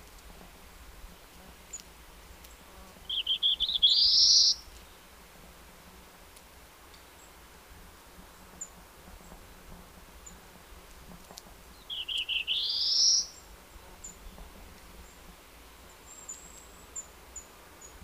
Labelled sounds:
Black-throated Blue Warbler (Setophaga caerulescens)
- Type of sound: song